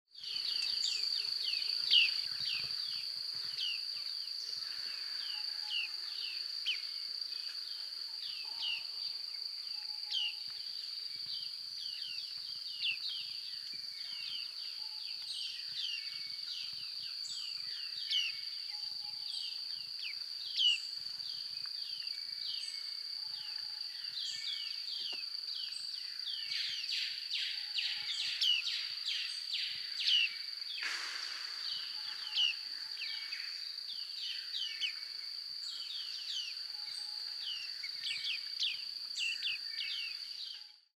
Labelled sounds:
Broad-ringed White-eye (Zosterops eurycricotus)